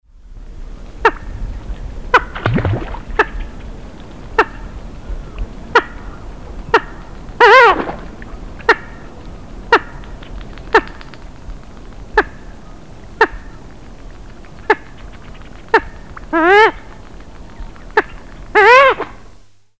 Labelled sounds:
Red-fronted Coot (Fulica rufifrons)
- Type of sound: de Mayo, Buenos Aires ? call
- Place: La Verdosa, Argentina
- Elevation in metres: 25
- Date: 2001-10-20